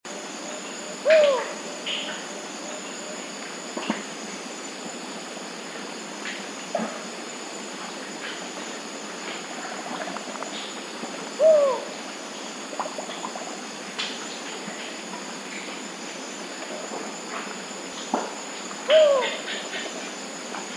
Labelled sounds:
Black Bittern (Ixobrychus flavicollis)
- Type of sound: call
- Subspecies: australis
- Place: Pantar Island, mangrove near Maliang (2), Indonesia
- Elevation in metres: 0
- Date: 2013-10-18 19:40
- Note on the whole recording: This bird was in the mangroves, calling about an hour after dark. Although not seen, identification was made by comparison with another recordings of Black Bittern (from Australia) and discussion with others who have heard this at the same locality. The sonograms are almost identical. Originally thought to possibly be a scops owl. [Subspecies here most likely australis] Same bird as XC202691, XC202692, XC202693